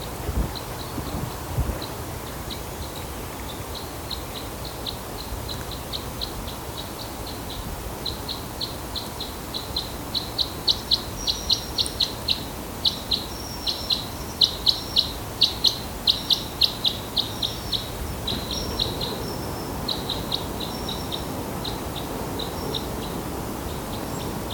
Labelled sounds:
Red Crossbill (Loxia curvirostra)
- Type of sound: flight call
- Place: Mölndal, Mölndal Municipality, Västra Götalands län, Sweden
- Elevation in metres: 90
- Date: 2021-09-13 07:40